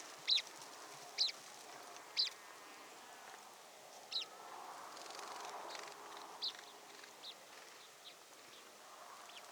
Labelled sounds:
Richard's Pipit (Anthus richardi)
- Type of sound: flight call
- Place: Tsagaan Burgaasanii Hüryee, Zereg, Khovd, Mongolia
- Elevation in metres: 1100
- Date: 2022-09-02 17:30